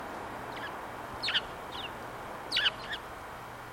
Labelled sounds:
House Sparrow (Passer domesticus)
- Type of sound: call
- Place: Sainte-Anne / Autoroute 20 (near Sainte-Anne-de-Bellevue), Montreal, Quebec, Canada
- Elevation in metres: 20
- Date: 2014-03-08 15:19
- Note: Individual from flock of House Sparrows in a low cedar shrub. Same group as XC169197 Recorded with a Sennheiser ME66/K6 mic on a Olympus LS-14 recorder Modifications: HPF800